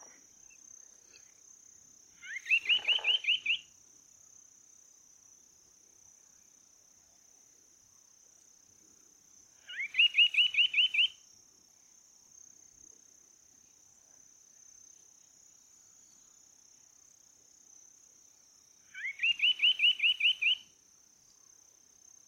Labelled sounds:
Black-breasted Parrotbill (Paradoxornis flavirostris)
- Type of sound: call
- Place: Siang Valley, India
- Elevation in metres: 160
- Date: 2015-11-16 08:00